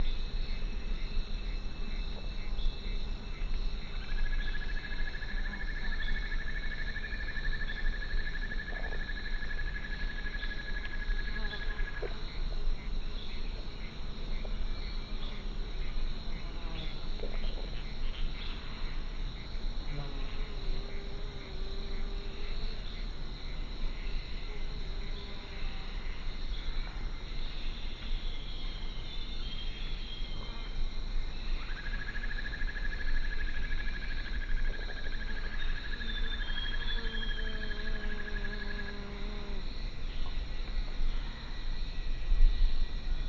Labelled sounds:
White-necked Puffbird (Notharchus hyperrhynchus)
- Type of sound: song
- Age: adult
- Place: 10km West of Nueva Esperanza, Federico Roman, Pando Department, Bolivia
- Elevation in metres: 140
- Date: 2021-08-23 07:35